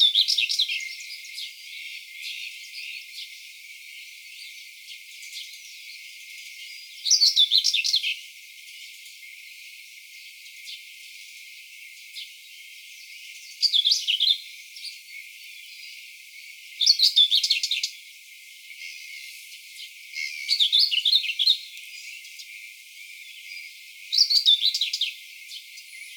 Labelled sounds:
Common Whitethroat (Curruca communis)
- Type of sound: song